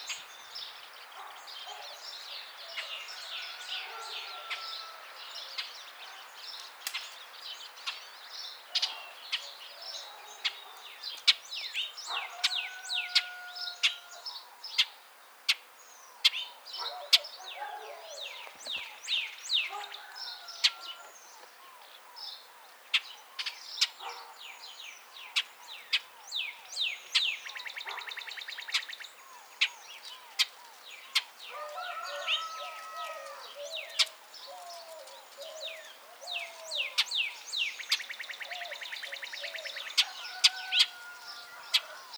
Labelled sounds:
Hooded Oriole (Icterus cucullatus)
- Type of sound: call